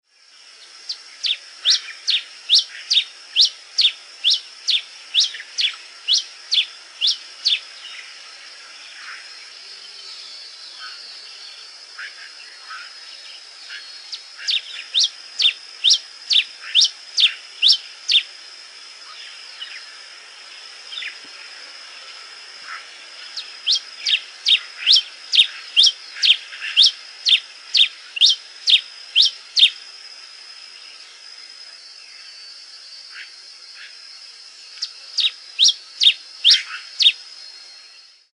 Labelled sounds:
Red Pileated Finch (Coryphospingus cucullatus)
- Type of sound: song
- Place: San Pedro, Misiones, Argentina
- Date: 2004-11-25